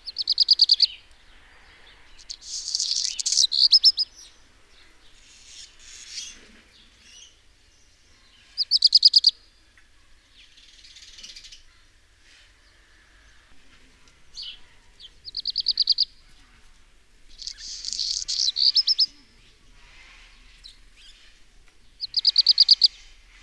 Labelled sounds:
Black Redstart (Phoenicurus ochruros)